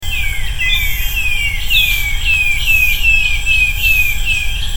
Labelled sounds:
Short-tailed Babbler (Pellorneum malaccense)
- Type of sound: song
- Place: Sungai Wain Protection Forest, East Kalimantan, Borneo, Indonesia
- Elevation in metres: 50
- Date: 2005-04-27
- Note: Early morning. Primary forest in unburned part